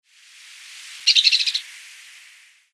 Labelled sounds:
Crag Chilia (Ochetorhynchus melanurus)
- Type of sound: song
- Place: Melocoton, Maipo, Region Metropolitana, Chile
- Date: 2001-07-28